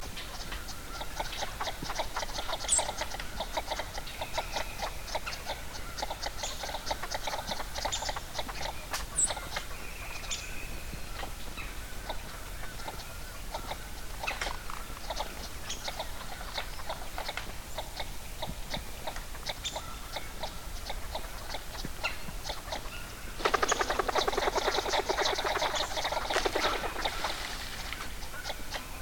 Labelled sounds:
Northern Shoveler (Spatula clypeata)
- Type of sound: call
- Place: Sequoyah NWR, OK, United States
- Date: 1998-02-20 07:00
- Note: ID certainty 100%. (Archiv. tape 75 side A track 14 seq. A)